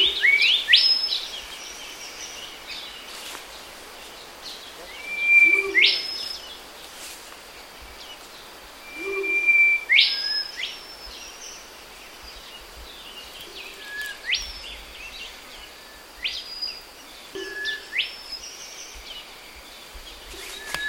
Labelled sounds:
Wallacean Whistler (Pachycephala arctitorquis)